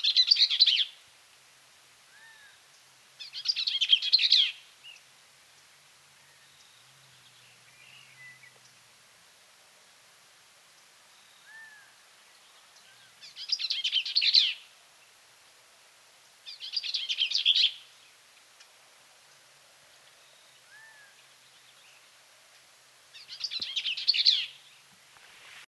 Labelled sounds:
Bell's Vireo (Vireo bellii)
- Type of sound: song